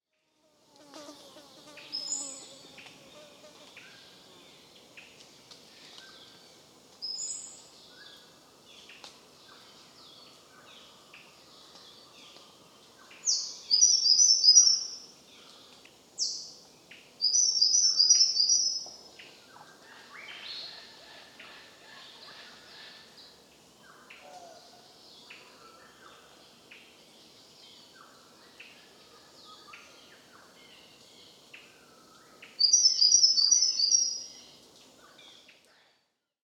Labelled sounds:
Mistletoebird (Dicaeum hirundinaceum)
- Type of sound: call, song
- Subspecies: hirundinaceum
- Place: Old Coen Track, Iron Range National Park, Queensland, Australia
- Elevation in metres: 40
- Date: 2018-08-27 08:30